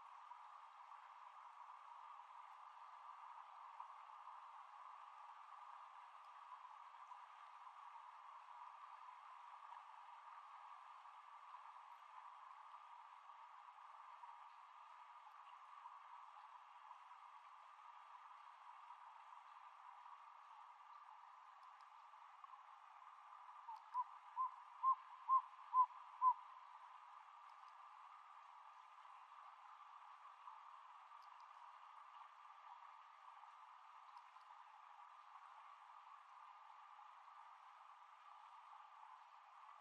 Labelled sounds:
Mountain Pygmy Owl (Glaucidium gnoma)
- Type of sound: song